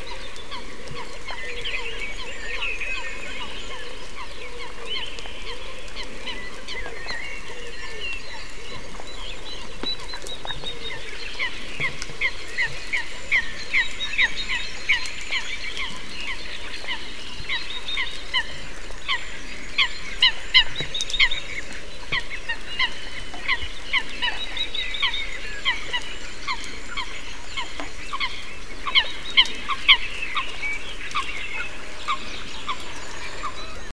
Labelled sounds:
Eurasian Coot (Fulica atra)
- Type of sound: Call